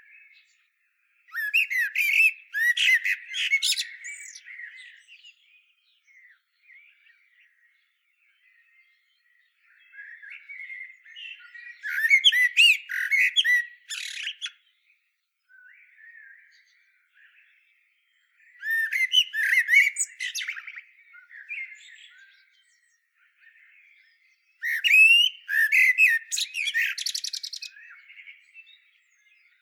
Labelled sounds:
Common Blackbird (Turdus merula)
- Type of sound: song